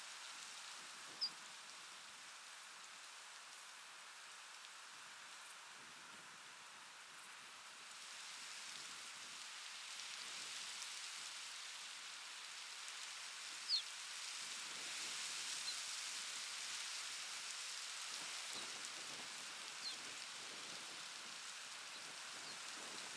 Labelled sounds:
Ortolan Bunting (Emberiza hortulana)
- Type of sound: nocturnal flight call
- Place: Planes, Pyrénées-Orientales, Occitanie, France
- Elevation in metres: 1500
- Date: 2020-08-27 04:00